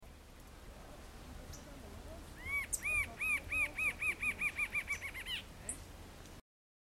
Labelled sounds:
Rufous-capped Antshrike (Thamnophilus ruficapillus)
- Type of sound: song
- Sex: male
- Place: Barão de Cocais, Minas Gerais, Brazil
- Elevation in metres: 750
- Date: 2012-07-18 09:30
- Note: This was recorded in a rocky field near an urban environment